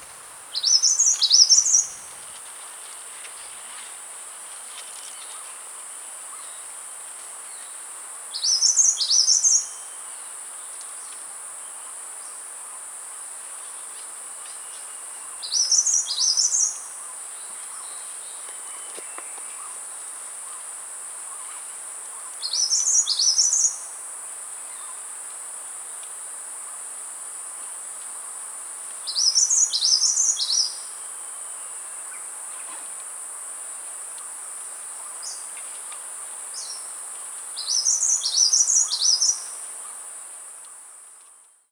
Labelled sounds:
Davison's Leaf Warbler (Phylloscopus intensior)